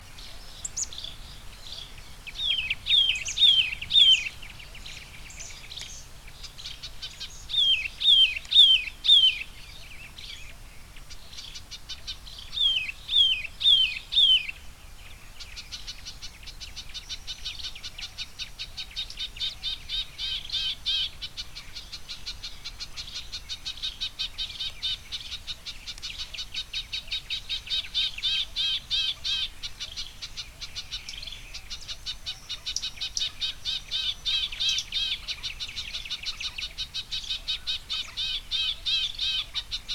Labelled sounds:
Grey-eyed Greenlet (Hylophilus amaurocephalus)
- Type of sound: song
- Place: Petrolina area, Pernambuco, Brazil
- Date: 2004-01-27 05:45
- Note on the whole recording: ID certainty 100%. (Archiv. tape 302 side A track 51 seq. A)